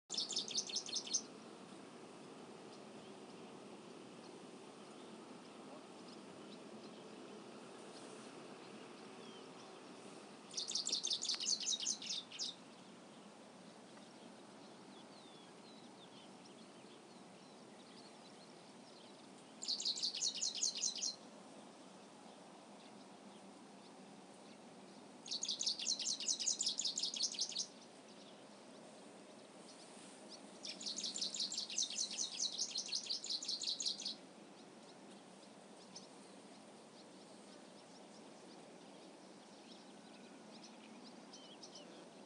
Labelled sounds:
Dead Sea Sparrow (Passer moabiticus)
- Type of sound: song
- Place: Nizip, Gaziantep, Turkey
- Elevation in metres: 340
- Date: 2021-06-03 09:00